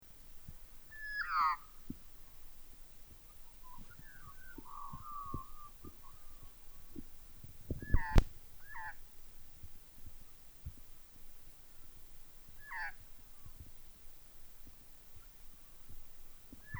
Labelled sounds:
Australian Magpie (Gymnorhina tibicen)
- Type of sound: call, song
- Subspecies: telonocua
- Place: Willow Springs, South Australia, Australia
- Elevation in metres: 650
- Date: 2017-05-14 06:30
- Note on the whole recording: A male calling from the top of a dead tree